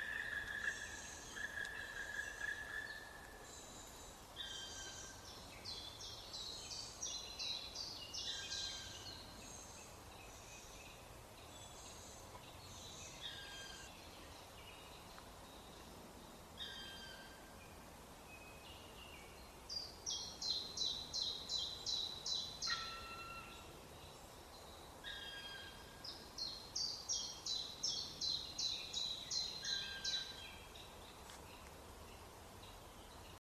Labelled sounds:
Black Woodpecker (Dryocopus martius)